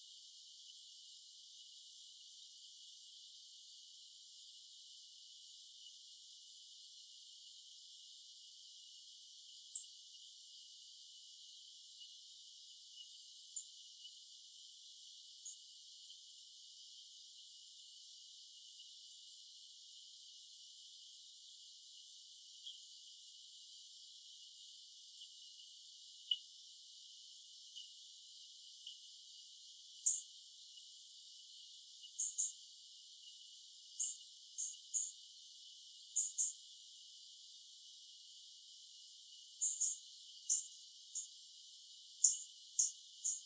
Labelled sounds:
Hawfinch (Coccothraustes coccothraustes)